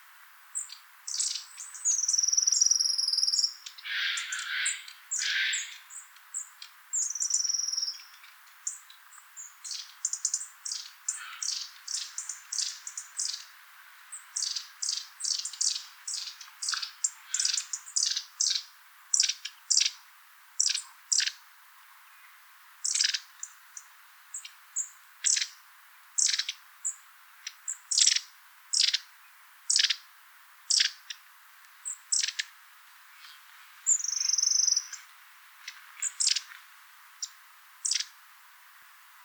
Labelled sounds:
Long-tailed Tit (Aegithalos caudatus)
- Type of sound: call
- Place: Orbetello, Provincia di Grosseto, Toscana, Italy
- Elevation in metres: 10
- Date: 2013-01-31 14:30